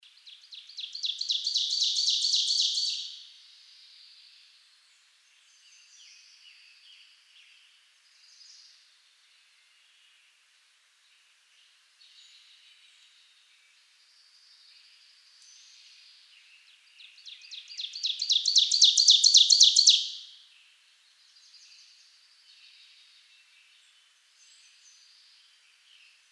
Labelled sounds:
Ovenbird (Seiurus aurocapilla)
- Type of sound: song
- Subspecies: aurocapilla
- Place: Beatton Provincial Park, British Columbia, Canada
- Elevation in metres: 700
- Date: 2014-06-18 06:27
- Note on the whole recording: Individual No 2 of three recorded at this locality